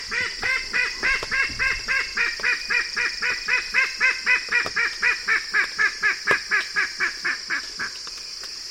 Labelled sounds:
Red-necked Crake (Rallina tricolor)
- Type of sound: call
- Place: Kota Waisai, Kabupaten Raja Ampat, Papua Barat, Indonesia
- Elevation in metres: 30
- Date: 2017-09-06 07:00